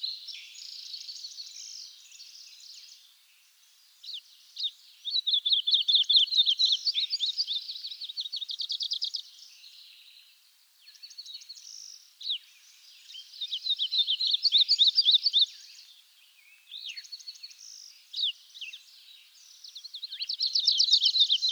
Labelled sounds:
Painted Whitestart (Myioborus pictus)